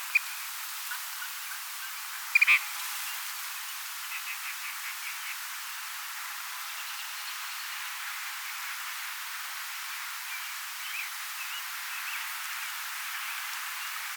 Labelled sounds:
Ash-throated Flycatcher (Myiarchus cinerascens)
- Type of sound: call